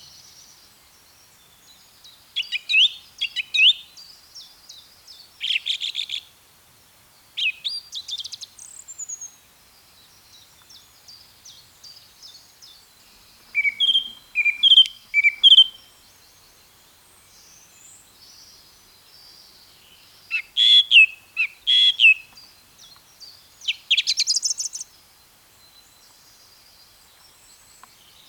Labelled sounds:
Song Thrush (Turdus philomelos)
- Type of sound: song